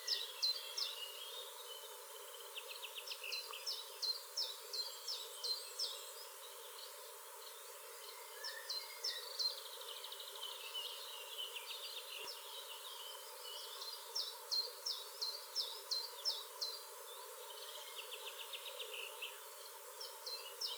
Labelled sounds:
Common Chiffchaff (Phylloscopus collybita)
- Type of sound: song